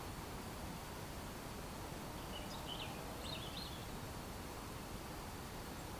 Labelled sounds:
European Robin (Erithacus rubecula)
- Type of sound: song
- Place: Great Britain (near Warminster), Wiltshire, England, United Kingdom
- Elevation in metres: 110
- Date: 2021-01-30 15:30